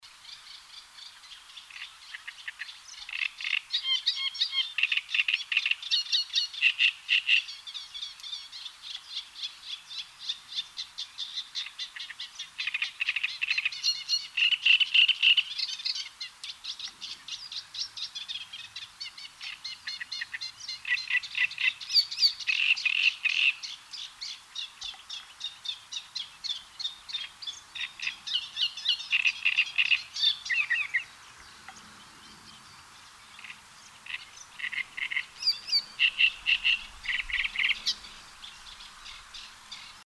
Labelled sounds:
Great Reed Warbler (Acrocephalus arundinaceus)
- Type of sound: song
- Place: Eittinger Weiher, Oberbayern, Bayern, Germany
- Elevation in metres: 440
- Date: 2017-05-19 10:30